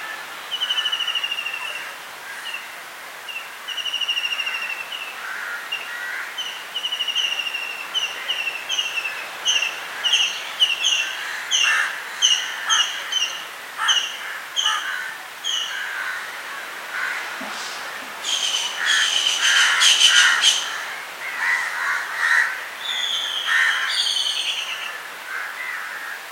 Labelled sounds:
White-throated Kingfisher (Halcyon smyrnensis)